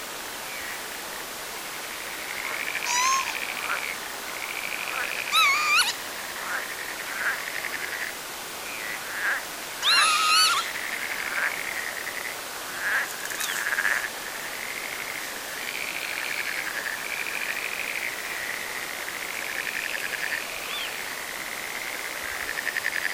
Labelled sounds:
Northern Lapwing (Vanellus vanellus)
- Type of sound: alarm call